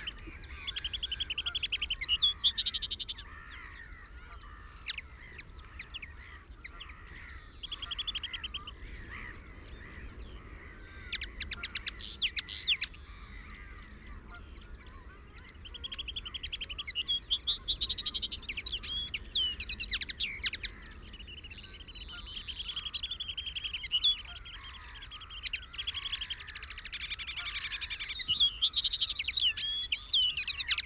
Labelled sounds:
Common Linnet (Linaria cannabina)